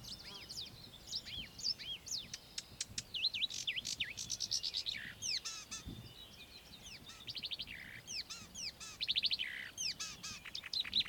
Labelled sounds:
Marsh Warbler (Acrocephalus palustris)
- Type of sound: song